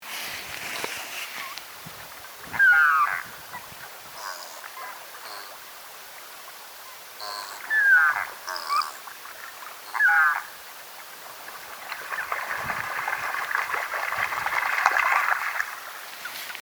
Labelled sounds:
Chilean Flamingo (Phoenicopterus chilensis)
- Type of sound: call
- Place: R19-Strobel Plateau, Santa Cruz, Argentina
- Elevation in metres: 1000
- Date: 2019-02-25 19:00
- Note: About half a dozen individuals including a juvenile, various calls in response to my approach and then sounds of feet slapping the water as they take off at the end of the recording. Calls made from about 100m